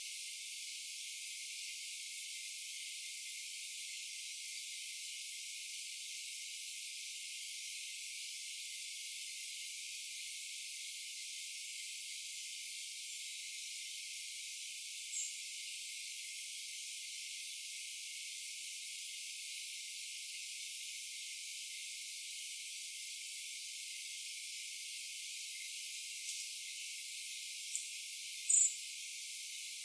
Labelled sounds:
Common Blackbird (Turdus merula)
- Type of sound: call